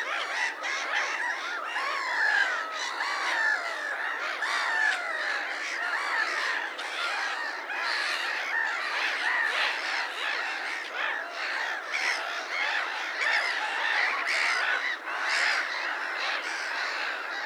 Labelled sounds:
Black-headed Gull (Chroicocephalus ridibundus)